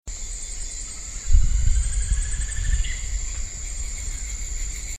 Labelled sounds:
Greyish Mourner (Rhytipterna simplex)
- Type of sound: song
- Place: Allpahuayo-Mishana Reserve, Loreto, Peru
- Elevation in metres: 100
- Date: 2006-10-09 08:00
- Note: Bird not seen. Two songs in 3.5 minutes, first one together with some cicade so barely audible, so I didn't put it in here